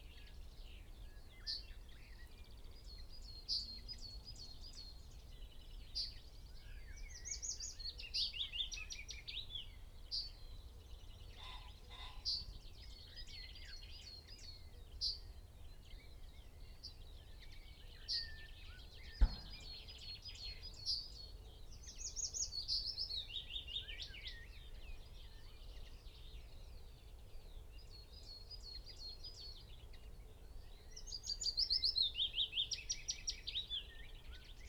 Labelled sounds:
Willow Warbler (Phylloscopus trochilus)
- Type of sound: song